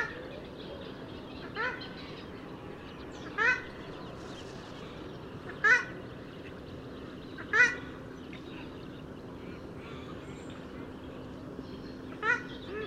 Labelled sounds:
Western Swamphen (Porphyrio porphyrio)
- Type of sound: call